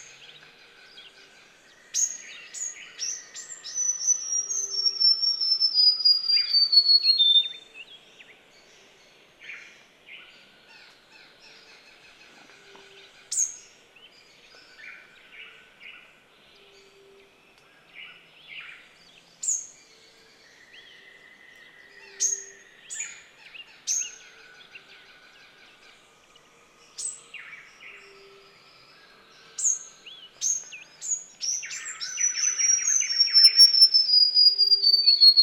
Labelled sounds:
White-rimmed Warbler (Myiothlypis leucoblephara)
- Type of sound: song